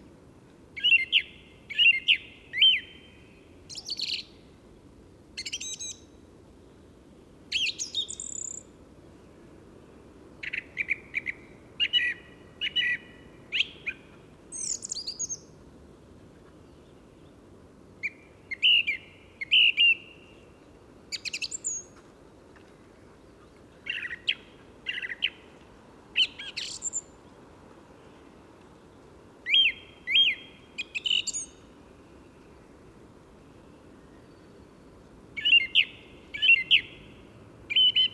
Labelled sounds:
Song Thrush (Turdus philomelos)
- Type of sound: song